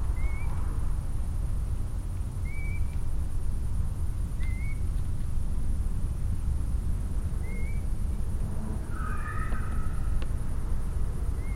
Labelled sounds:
Eurasian Curlew (Numenius arquata)
- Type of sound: nocturnal flight call